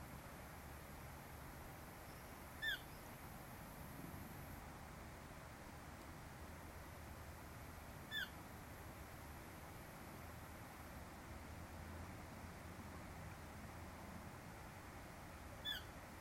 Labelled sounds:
Mouse-colored Tapaculo (Scytalopus speluncae)
- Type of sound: call
- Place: Pico da Caledonia, Nova Friburgo, Rio de Janeiro state, Brazil
- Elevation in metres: 1930
- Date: 2012-04-18 10:47